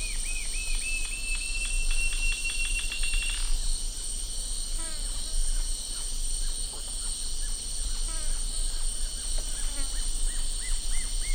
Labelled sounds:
Blue-necked Jacamar (Galbula cyanicollis)